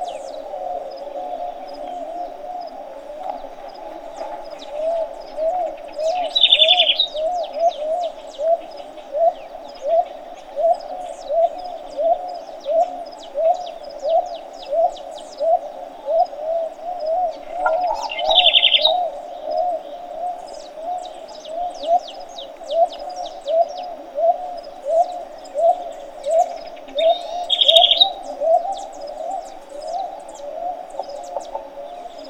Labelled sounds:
Plain-breasted Ground Dove (Columbina minuta)
- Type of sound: song